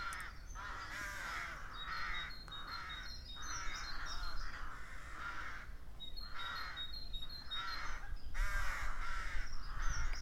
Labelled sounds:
Rook (Corvus frugilegus)
- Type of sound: call